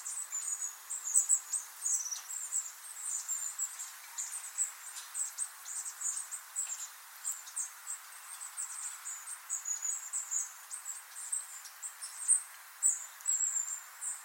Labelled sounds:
Long-tailed Tit (Aegithalos caudatus)
- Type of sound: flight call